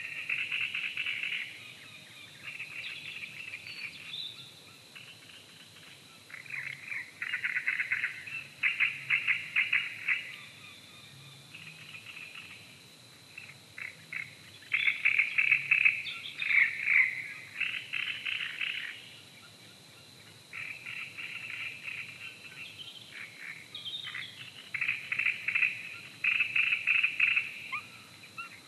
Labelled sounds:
Great Reed Warbler (Acrocephalus arundinaceus)
- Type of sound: song